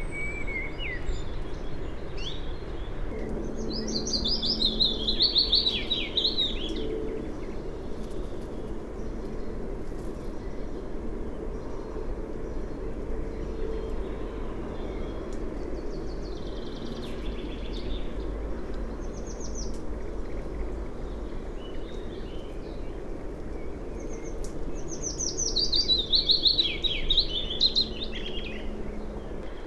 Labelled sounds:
Willow Warbler (Phylloscopus trochilus)
- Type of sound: song